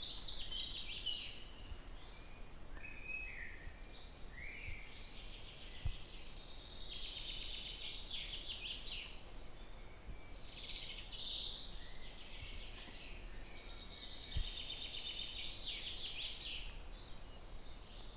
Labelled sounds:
Iberian Chiffchaff (Phylloscopus ibericus)
- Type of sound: song